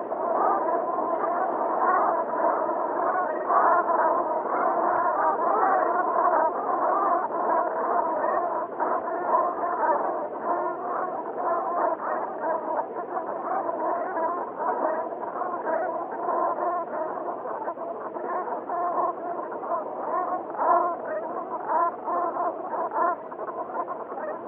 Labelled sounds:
Brant Goose (Branta bernicla)